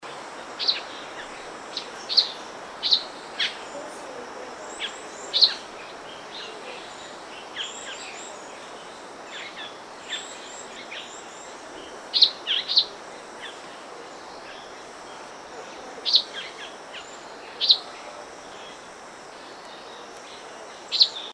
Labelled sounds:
White-tailed Nuthatch (Sitta himalayensis)
- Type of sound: call
- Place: Yongkola, Bhutan
- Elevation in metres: 1600
- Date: 2012-11-17 14:30